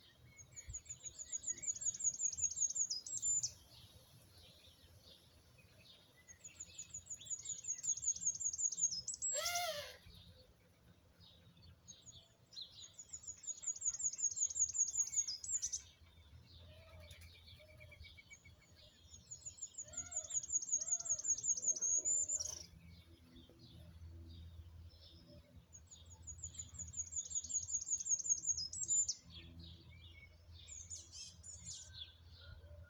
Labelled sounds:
Goldcrest (Regulus regulus)
- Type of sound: song